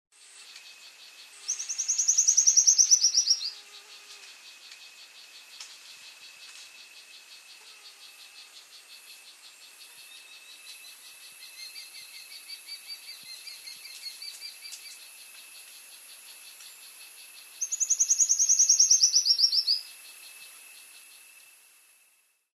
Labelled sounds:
White-browed Gnatcatcher (Polioptila bilineata)
- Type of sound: song
- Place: La Bodega, Nicaragua
- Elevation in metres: 0